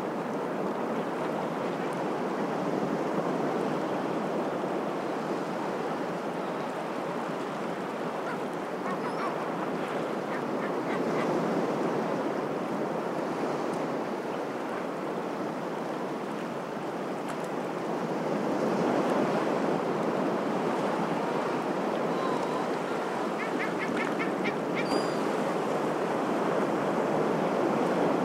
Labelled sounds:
Heermann's Gull (Larus heermanni)
- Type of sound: call